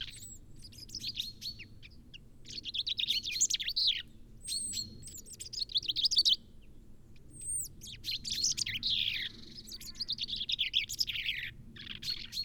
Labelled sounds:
Common Chaffinch (Fringilla coelebs)
- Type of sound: call, song
- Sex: male
- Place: Ryedale District (near West Lutton), North Yorkshire, England, United Kingdom
- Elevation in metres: 100
- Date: 2015-02-14 07:45
- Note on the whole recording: Chaffinch call and song ... not filtered ... parabolic ... background noise